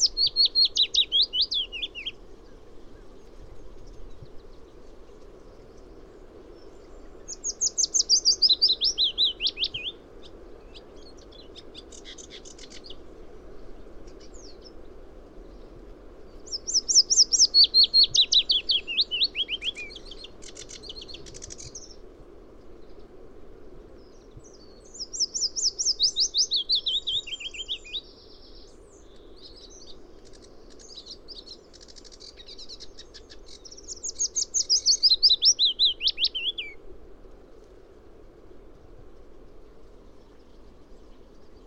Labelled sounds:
Willow Warbler (Phylloscopus trochilus)
- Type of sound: song